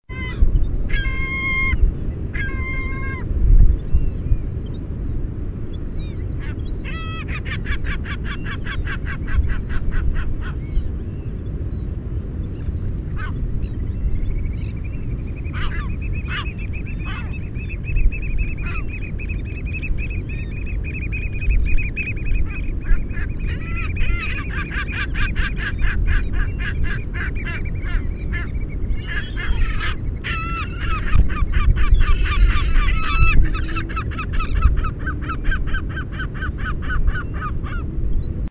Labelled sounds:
Kelp Gull (Larus dominicanus)
- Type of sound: call
- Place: desembocadura del rio Maipo, Chile
- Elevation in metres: 0
- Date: 2006-03-11